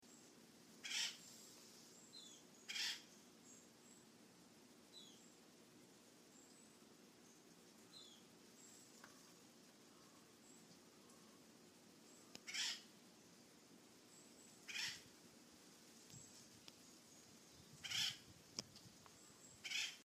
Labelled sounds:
Acorn Woodpecker (Melanerpes formicivorus)
- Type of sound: call
- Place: Bolinas, Marin County, California, United States
- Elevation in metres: 80
- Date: 2014-10-05 19:30
- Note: Bird was about 25 ft up in a Douglas fir tree maybe 30 ft from me